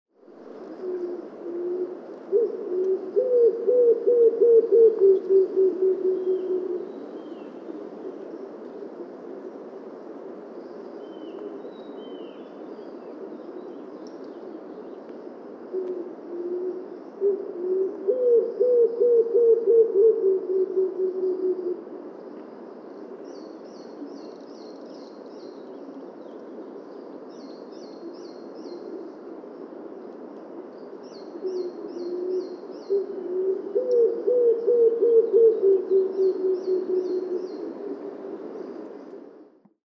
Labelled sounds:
Eastern Bronze-naped Pigeon (Columba delegorguei)